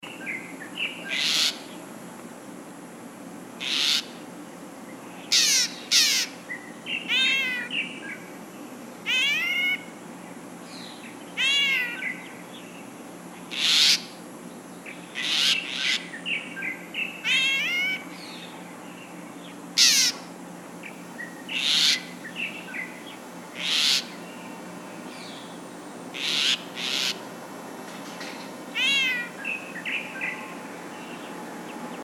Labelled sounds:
Black Drongo (Dicrurus macrocercus)
- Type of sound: song
- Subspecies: harterti
- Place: Changqing Villa (near Taipei), Xizhi District, New Taipei City, Taiwan
- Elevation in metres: 320
- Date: 2018-07-06 13:45
- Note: A single bird was perching on an electric wire by road and singing for more than 5 minutes. No any special behavior it had shown but the song composed some interesting sounds